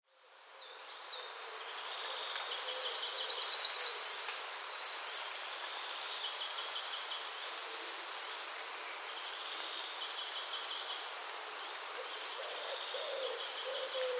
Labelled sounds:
Yellowhammer (Emberiza citrinella)
- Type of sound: song
- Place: Naturpark Stromberg-Heuchelberg, Baden-Württemberg, Germany
- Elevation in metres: 400
- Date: 2014-06-28